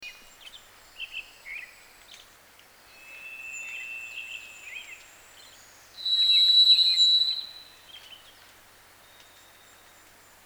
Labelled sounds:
Varied Thrush (Ixoreus naevius)
- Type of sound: song
- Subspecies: naevius
- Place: Lowell Point, Kenai Peninsula, Alaska, United States
- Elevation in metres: 30
- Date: 2015-06-06 04:40